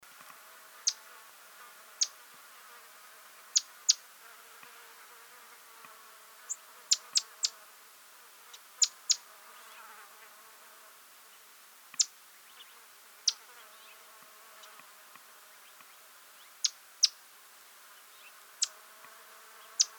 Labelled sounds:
Verdin (Auriparus flaviceps)
- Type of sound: call
- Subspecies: acaciarum
- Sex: female
- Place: Madera Reserve, Green Valley, Pima County, Arizona, United States
- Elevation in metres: 900
- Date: 2018-04-20 18:37